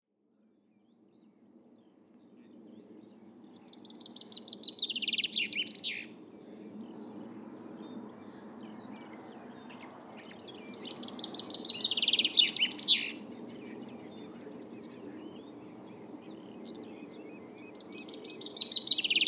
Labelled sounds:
Common Chaffinch (Fringilla coelebs)
- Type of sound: song
- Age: adult
- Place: Daviaud - Marais Neuf, France
- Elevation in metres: 0
- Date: 2023-04-19 11:07